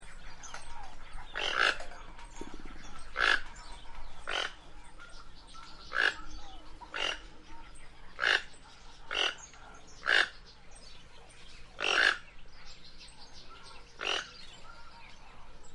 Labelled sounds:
Toco Toucan (Ramphastos toco)
- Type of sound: song
- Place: Pantanal Wildlife Center, MT, Brazil
- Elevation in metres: 110
- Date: 2011-09-02 06:22
- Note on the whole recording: Extended cut with more croaking. Same recording session as XC124538. Bird was 12 feet up a tree right by the lodge cabins. Habitat is tropical deciduous woodland